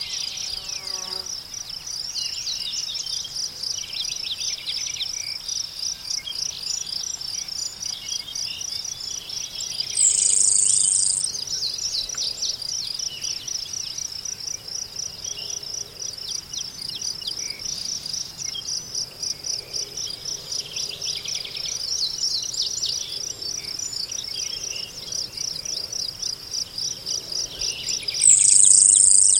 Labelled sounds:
Grasshopper Sparrow (Ammodramus savannarum)
- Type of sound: song